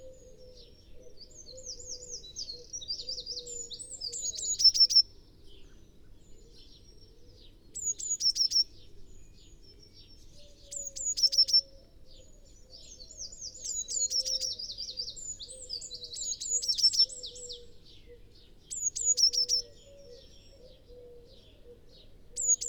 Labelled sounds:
Eurasian Blue Tit (Cyanistes caeruleus)
- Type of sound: call